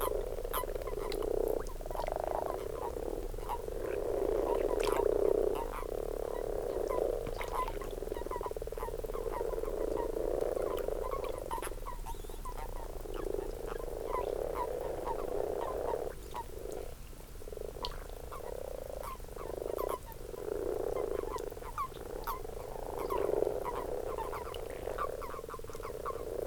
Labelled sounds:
Common Frog (Rana temporaria)
- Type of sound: advertisement call